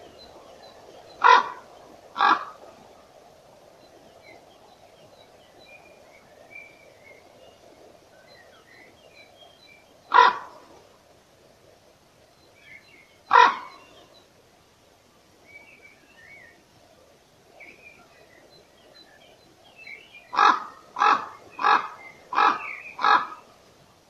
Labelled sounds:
Northern Raven (Corvus corax)
- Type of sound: call